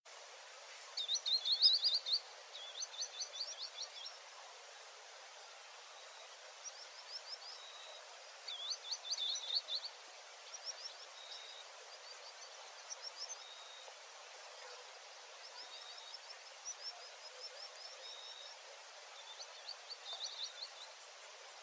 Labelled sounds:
Green Sandpiper (Tringa ochropus)
- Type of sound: flight call
- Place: Jaruge, Općina Sikirevci, Brodsko-posavska županija, Croatia
- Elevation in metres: 80
- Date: 2021-08-14 19:00
- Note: three birds flying over